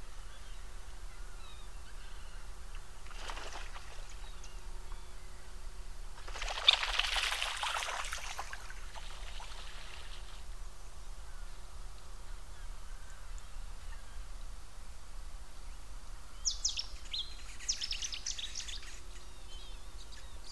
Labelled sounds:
Common Moorhen (Gallinula chloropus)
- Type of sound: call